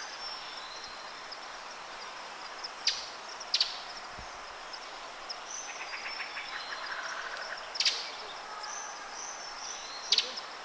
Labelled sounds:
Evergreen Forest Warbler (Bradypterus lopezi)